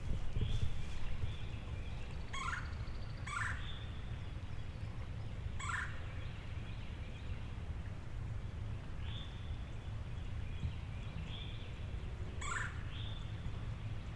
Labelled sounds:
Red-bellied Woodpecker (Melanerpes carolinus)
- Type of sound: call
- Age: adult
- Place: Anderson Township (near Cincinnati), Hamilton County, Ohio, United States
- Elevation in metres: 150
- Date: 2020-04-06 09:30
- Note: Red-Bellied Woodpecker calling, Eastern Towhee can be heard in background